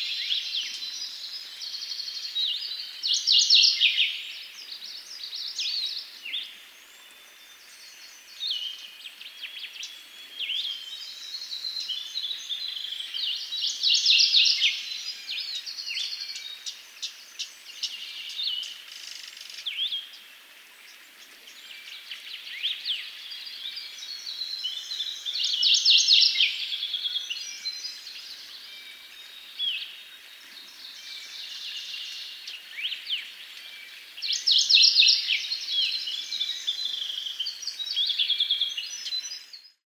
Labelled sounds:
Mourning Warbler (Geothlypis philadelphia)
- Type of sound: song